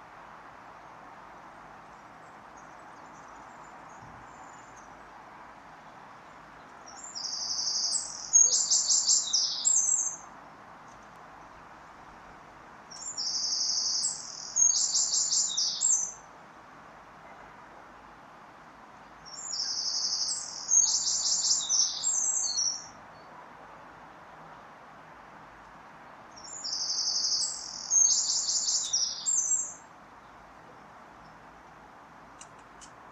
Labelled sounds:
Eurasian Wren (Troglodytes troglodytes)